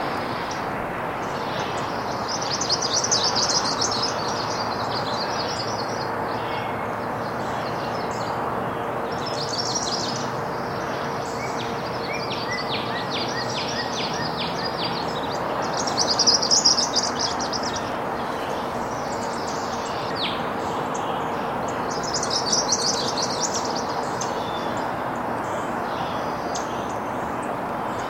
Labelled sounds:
Palm Warbler (Setophaga palmarum)
- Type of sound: call, song
- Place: Sharp's Ridge Memorial Park, Knoxville, Tennessee, United States
- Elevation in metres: 400
- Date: 2014-04-26 10:00
- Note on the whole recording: Two birds moving around the canopy calling constantly